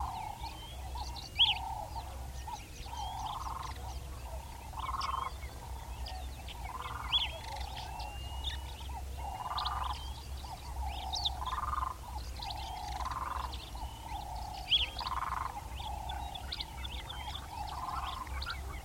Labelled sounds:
Blue Crane (Grus paradisea)
- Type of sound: call
- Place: Emthanjeni Local Municipality (near Hanover Road), Bo-Karoo, Northern Cape, South Africa
- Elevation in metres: 1300
- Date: 2020-10-18 05:30
- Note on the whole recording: Sheep and cattle calling in the background